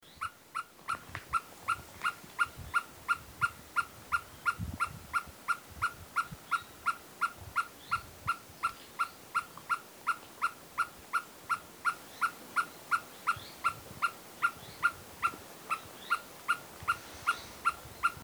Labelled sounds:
Blackish Tapaculo (Scytalopus latrans)
- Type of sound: song
- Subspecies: latrans
- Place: RNN El Loro Orejiamarillo, Jardin, Antioquia, Colombia
- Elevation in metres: 2000
- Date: 2014-03-08 08:00